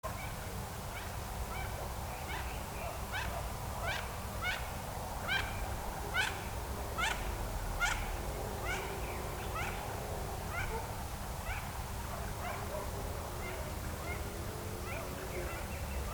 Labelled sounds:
Mandarin Duck (Aix galericulata)
- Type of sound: flight call
- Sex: male
- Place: Yasnoye, gorod Artem, Primorskiy kray, Russian Federation
- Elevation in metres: 20
- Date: 2015-04-20 20:00